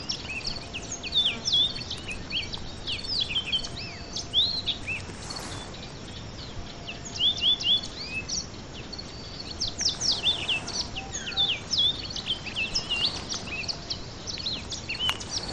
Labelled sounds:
Yellow-fronted Canary (Crithagra mozambica)
- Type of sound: song
- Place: Lake Nzilu south shore approach, Congo (Democratic Republic)
- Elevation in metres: 1300
- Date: 2018-02-04 09:00
- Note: Miombo scrub habitat, bird perched in tree about 8 m above ground